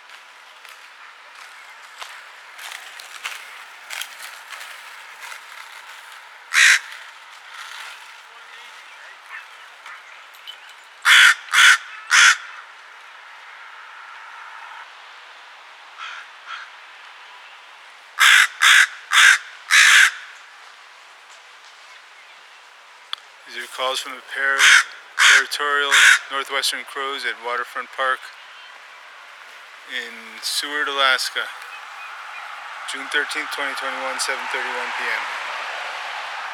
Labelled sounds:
American Crow (Corvus brachyrhynchos)
- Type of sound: song